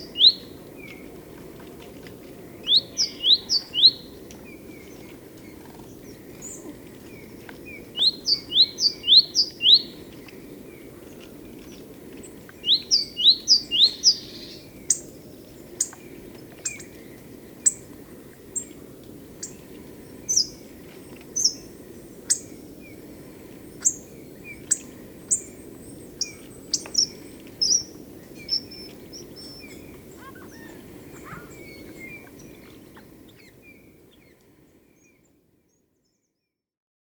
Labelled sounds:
Hawfinch (Coccothraustes coccothraustes)
- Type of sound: song